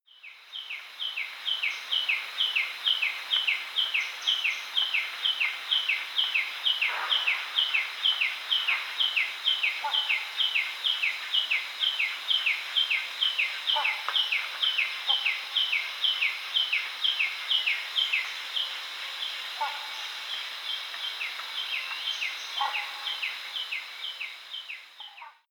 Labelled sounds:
Little Spiderhunter (Arachnothera longirostra)
- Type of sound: song
- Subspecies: buettikoferi
- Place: Rainforest Discovery Centre, Sandakan, Sabah, Malaysia
- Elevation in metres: 50
- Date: 2017-12-24 09:40
- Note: Initially incorrectly identified as Rufous-tailed Tailorbird as the voice seemed a bit low. However, there was a lack of other uniquely tailorbird vocalisations. The cadence is that of LISP and this recording is a good match to other individuals in the same location: XC96677 and XC96678